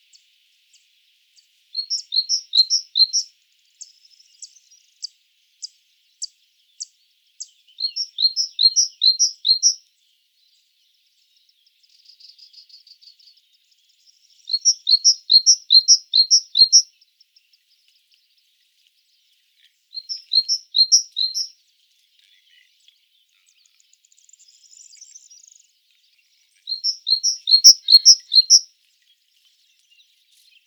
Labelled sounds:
Great Tit (Parus major)
- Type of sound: song
- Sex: male
- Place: Grosseto, Provincia di Grosseto, Toscana, Italy
- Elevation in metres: 0
- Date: 2015-05-20 05:30